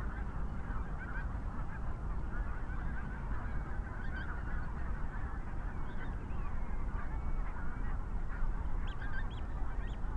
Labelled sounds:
Pink-footed Goose (Anser brachyrhynchus)